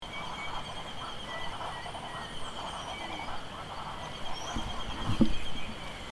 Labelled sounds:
Yellow-backed Oriole (Icterus chrysater)
- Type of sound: song
- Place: Heliconia, Antioquia, Colombia
- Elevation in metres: 1900
- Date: 2017-06-28 07:00
- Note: Male heard in forest interior from canopy. He was activeonly for some minutes and then flew away from the place. Recording distance was 15 meters